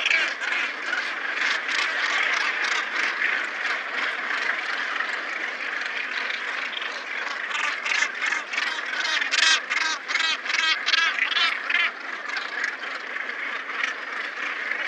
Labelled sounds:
Northern Gannet (Morus bassanus)
- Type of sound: call